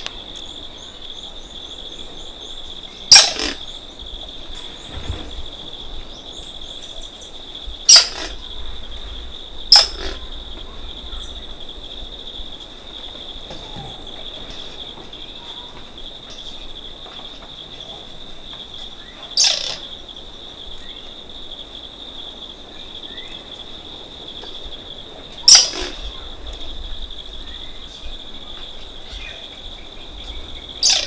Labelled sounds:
Blue Coua (Coua caerulea)
- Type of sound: call